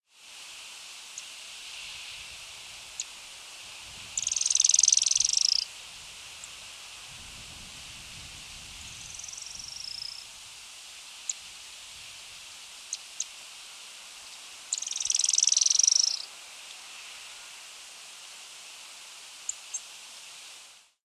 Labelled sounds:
White-browed Tit-Spinetail (Leptasthenura xenothorax)
- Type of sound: song
- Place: Abra Malaga area, Cuzco, Peru
- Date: 2009-08-02 10:00
- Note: ID certainty 100%. (Archiv. tape 547 side A track 189 seq. B)